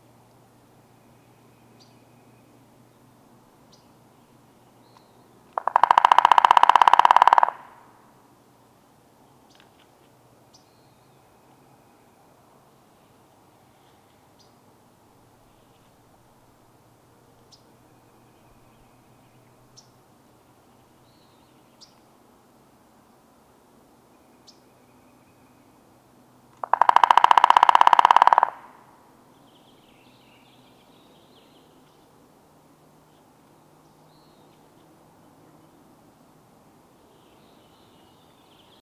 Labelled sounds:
Black-backed Woodpecker (Picoides arcticus)
- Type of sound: drumming